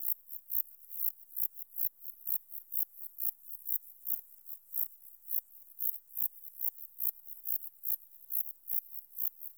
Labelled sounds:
Basque Bush-cricket (Zeuneriana abbreviata)
- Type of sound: calling song
- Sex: male
- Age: adult
- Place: (Pyrénées Atlantiques) Buzy, Tourbiere d’ Ourte et Serruse, 24VII2021 loc 1, France
- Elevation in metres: 368
- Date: 2021-07-24 14:46